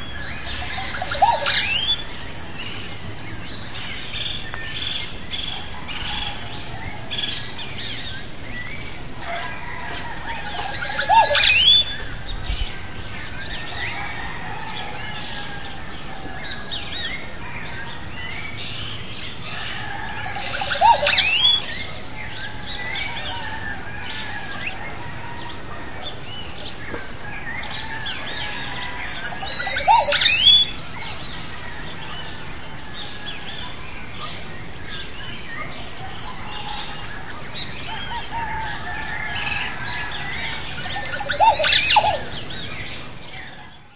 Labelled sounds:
Montezuma Oropendola (Psarocolius montezuma)
- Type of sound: song